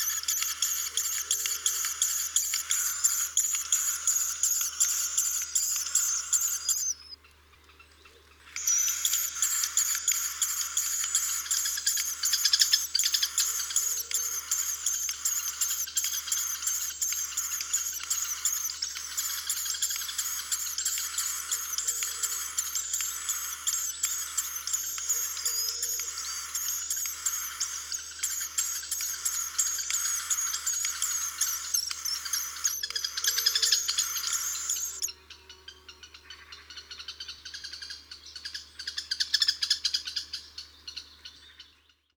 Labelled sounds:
Eurasian Wryneck (Jynx torquilla)
- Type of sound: begging call
- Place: Kashult, Rosendala, Karlsborg, Västra Götaland, Sweden
- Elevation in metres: 130
- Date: 2014-06-26 17:49
- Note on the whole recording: Alarm call of adult in background